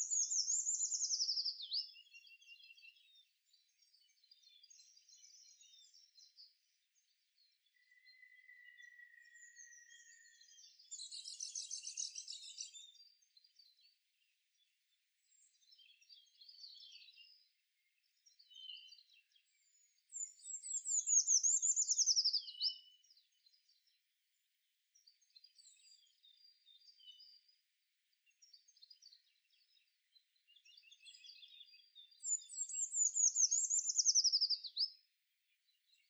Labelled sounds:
Eurasian Treecreeper (Certhia familiaris)
- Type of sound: song